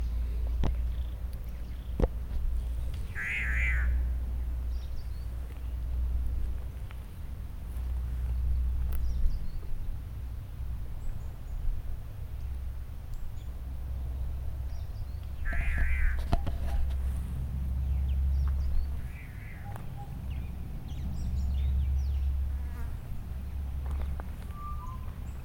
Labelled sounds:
Tropical Boubou (Laniarius major)
- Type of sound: song
- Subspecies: ambiguus
- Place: Nairobi National Park, Kenya
- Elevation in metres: 1540
- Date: 2023-04-01 13:30